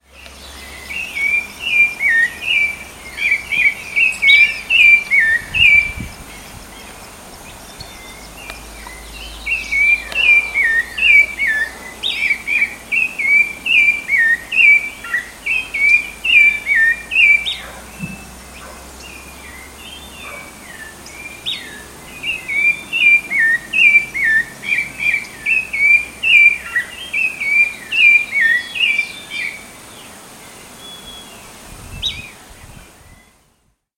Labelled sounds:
Rufous-bellied Thrush (Turdus rufiventris)
- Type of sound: song
- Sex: male
- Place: Vale do Quilombo, Gramado, Rio Grande do Sul state, Brazil
- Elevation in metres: 600
- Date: 2013-10-28 09:00
- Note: Male singing near upaved road